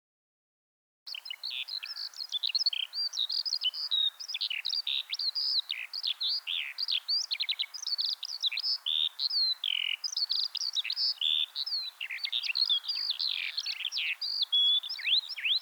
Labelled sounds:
Eurasian Skylark (Alauda arvensis)
- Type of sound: call, song
- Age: adult
- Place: Feldmark Hagenheim N, Landsberg am Lech (near Hofstetten), Oberbayern, Bayern, Germany
- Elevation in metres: 700
- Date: 2021-02-07 09:33
- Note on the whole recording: 3 Skylarks, very lively, singing, calling, chasing each other